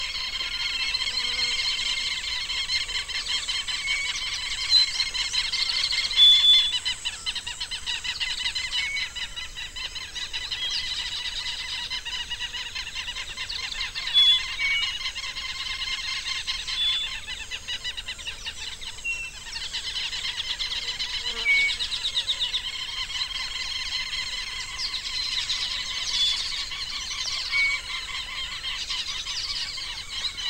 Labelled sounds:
Southern Lapwing (Vanellus chilensis)
- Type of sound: call
- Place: Finca Vuelta Larga, Sucre, Venezuela
- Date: 2003-07-29 08:00
- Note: ID certainty 100%. (Archiv. tape 173 side A track 40 seq. A)